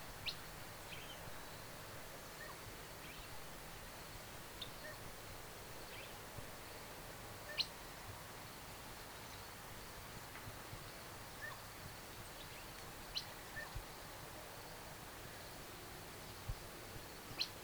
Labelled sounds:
Willow Flycatcher (Empidonax traillii)